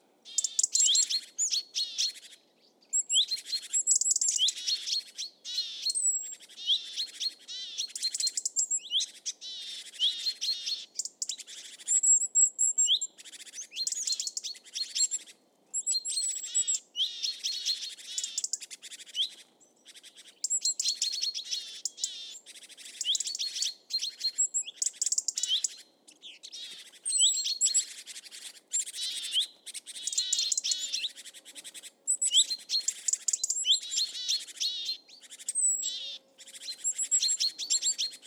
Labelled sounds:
Willow Tit (Poecile montanus)
- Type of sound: alarm call, call
- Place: Sönnerstgrundet, Umeå, Västerbottens län, Sweden
- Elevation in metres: 0
- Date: 2017-07-20 07:00